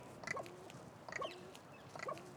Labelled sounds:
Carrion Crow (Corvus corone)
- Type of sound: alarm call, call
- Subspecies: corone
- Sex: female
- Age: adult
- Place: Jardin des Plantes, Paris, Paris, Île-de-France, France
- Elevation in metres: 40
- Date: 2019-12-14 16:30
- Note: W003 (nesting female) in territorial display. Distance: <3m Equipment: Tascam DR-100mkIII + Sennheiser ME66/K6 + Rycote Super Softie Edits: none